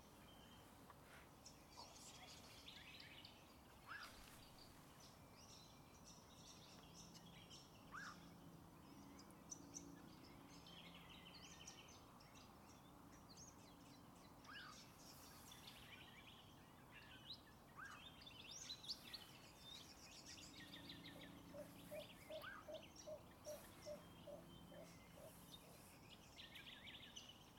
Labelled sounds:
Black-backed Bittern (Ixobrychus dubius)
- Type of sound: call